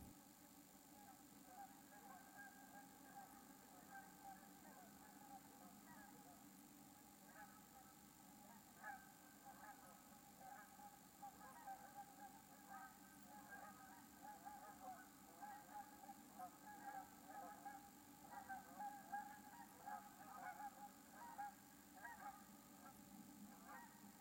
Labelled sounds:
Canada Goose (Branta canadensis)
- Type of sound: flight call
- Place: Lelystad, Flevoland, Netherlands
- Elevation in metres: 0
- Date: 2018-09-03 00:19